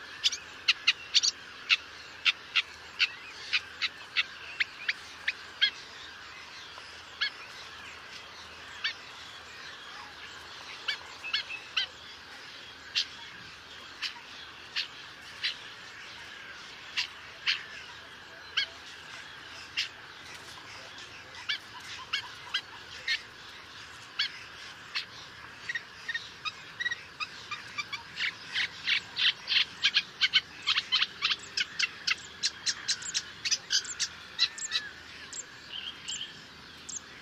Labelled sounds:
African Reed Warbler (Acrocephalus baeticatus)
- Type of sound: song